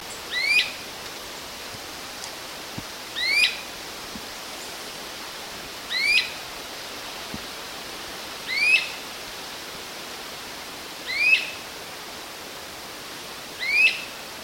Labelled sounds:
Great Crested Flycatcher (Myiarchus crinitus)
- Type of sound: song
- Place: El Rosario, Chinandega, Nicaragua
- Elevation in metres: 70
- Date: 2015-12-20 09:00
- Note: La Salvia